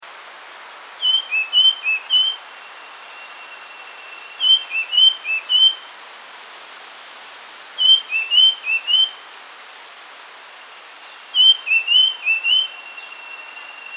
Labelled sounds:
White-browed Scrub Robin (Cercotrichas leucophrys)
- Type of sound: song
- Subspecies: zambesiana
- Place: Malawi - Luwawa Forest Lodge area, Mzimba, Northern Region, Malawi
- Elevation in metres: 1600
- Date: 2015-11-28 15:50